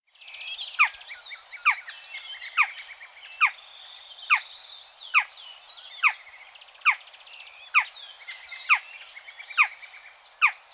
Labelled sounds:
Junin Tapaculo (Scytalopus gettyae)
- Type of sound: song
- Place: Apaya-Andamarca road, Junín, Peru
- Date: 2008-08-07 06:30
- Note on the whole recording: ID certainty 100%. (Archiv. tape 538 side A track 102 seq. A)